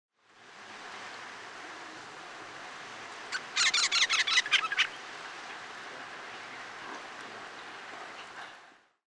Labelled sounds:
Red-billed Buffalo Weaver (Bubalornis niger)
- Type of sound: call
- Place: Roy's Rest Camp, Namibia
- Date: 2016-11-21 17:00